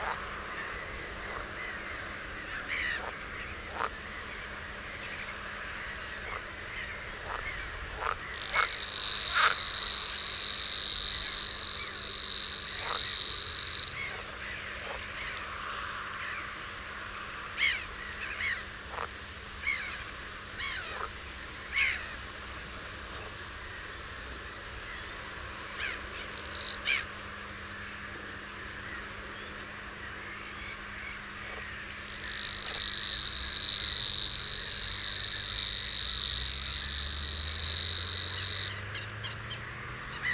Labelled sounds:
Savi's Warbler (Locustella luscinioides)
- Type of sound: song